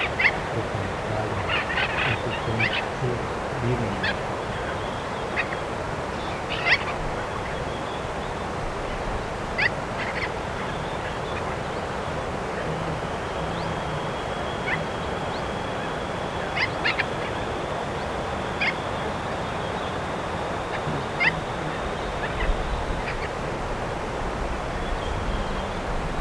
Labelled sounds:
Yellow-eared Parrot (Ognorhynchus icterotis)